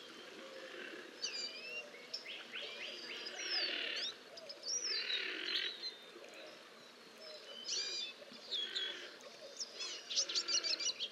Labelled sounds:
Band-tailed Pigeon (Patagioenas fasciata)